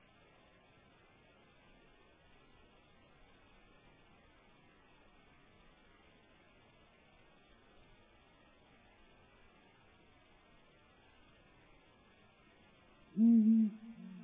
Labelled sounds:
Blakiston's Fish Owl (Bubo blakistoni)
- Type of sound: duet
- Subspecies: blakistoni
- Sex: female, male
- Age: adult
- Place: Kunashir, Peschanoye Lake, Russian Federation
- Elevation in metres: 0
- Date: 2020-02-10 22:30